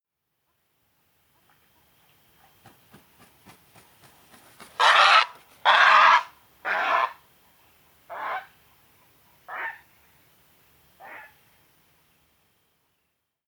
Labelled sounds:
Grey Heron (Ardea cinerea)
- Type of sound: call
- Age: juvenile
- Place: Área Metropolitana de Sevilla (near Isla Mayor), Sevilla, Andalucía, Spain
- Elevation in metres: 0
- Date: 2018-08-04 02:08